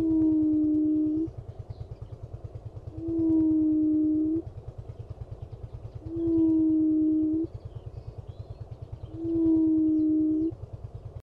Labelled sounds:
Common Buttonquail (Turnix sylvaticus)
- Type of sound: song